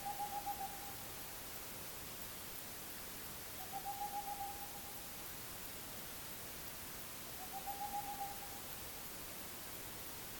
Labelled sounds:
Boreal Owl (Aegolius funereus)
- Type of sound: song